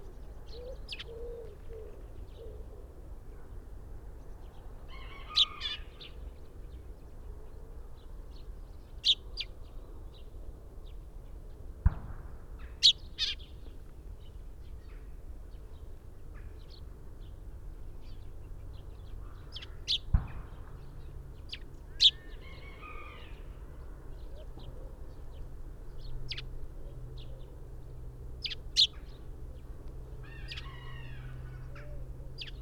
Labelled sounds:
Eurasian Tree Sparrow (Passer montanus)
- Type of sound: call